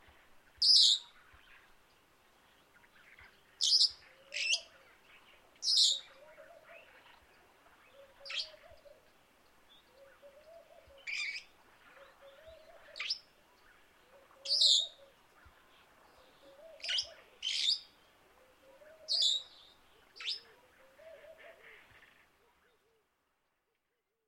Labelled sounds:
Senegal Parrot (Poicephalus senegalus)
- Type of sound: song
- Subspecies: senegalus
- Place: Île du Lamantin, Parc du W, Niger
- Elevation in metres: 180
- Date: 2018-12-12 16:00